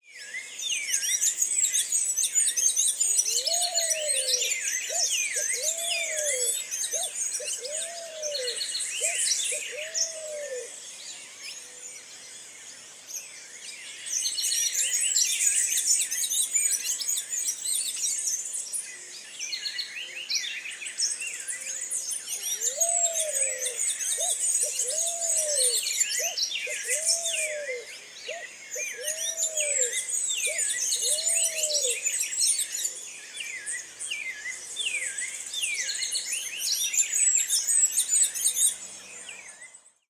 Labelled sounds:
Blue-grey Tanager (Thraupis episcopus)
- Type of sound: song
- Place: near Arnos Vale, Tobago, Trinidad & Tobago
- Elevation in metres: 30
- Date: 2013-05-09 06:00
- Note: song in dawn chorus